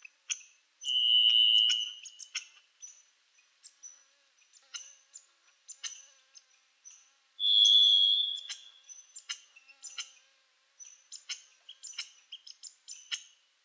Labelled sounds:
Varied Thrush (Ixoreus naevius)
- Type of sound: song